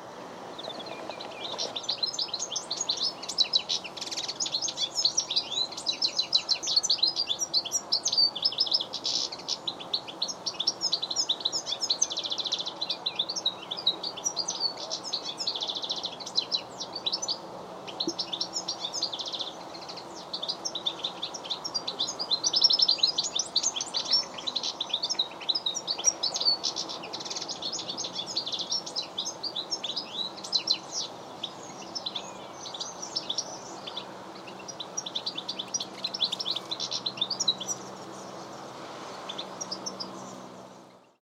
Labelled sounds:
European Goldfinch (Carduelis carduelis)
- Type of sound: song